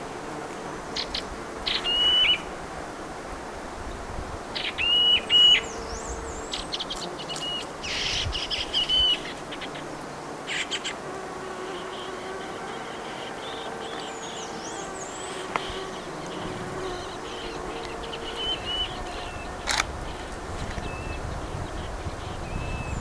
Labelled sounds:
Siberian Nuthatch (Sitta arctica)